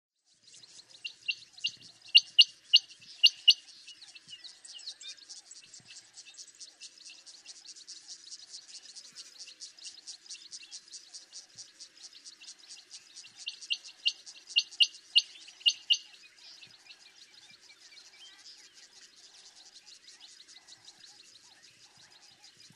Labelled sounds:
Harlequin Quail (Coturnix delegorguei)